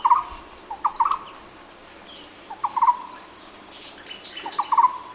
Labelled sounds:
Black-browed Barbet (Psilopogon oorti)
- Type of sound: song
- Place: Fraser's Hill, Pahang, Malaysia
- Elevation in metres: 1200
- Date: 2013-09-12 08:30